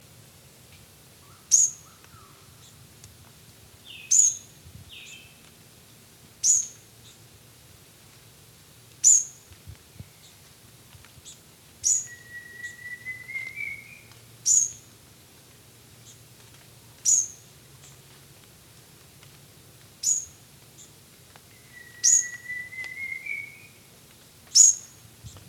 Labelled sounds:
White-rimmed Warbler (Myiothlypis leucoblephara)
- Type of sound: call
- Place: Serra da Graciosa, Paraná, Brazil
- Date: 2004-08-08 07:15
- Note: ID certainty 100%. (Archiv. tape 333 side A track 6 seq. A)